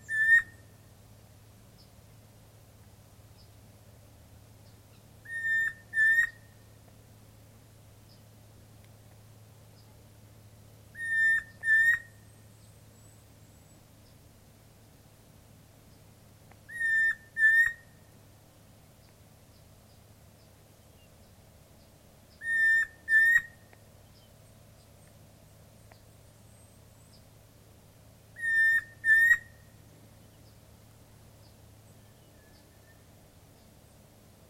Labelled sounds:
Rufous-faced Antpitta (Grallaria erythrotis)
- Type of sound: song